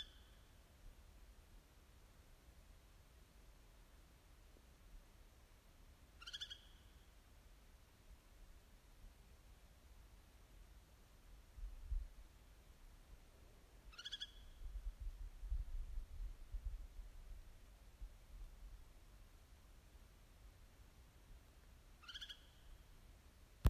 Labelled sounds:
Northern Hawk-Owl (Surnia ulula)
- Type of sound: alarm call